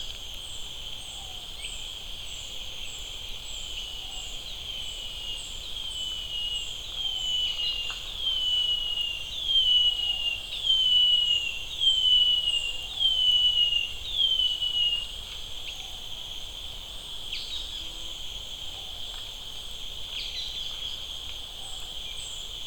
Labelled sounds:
Brown-headed Greenlet (Hylophilus brunneiceps)
- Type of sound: song
- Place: Tabajos tracks, Sao Gabriel da Cachoeira, Amazonas, Brazil
- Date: 2006-07-22 09:30
- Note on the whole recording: ID certainty 100%. (Archiv. tape 393 side A track 25 seq. B)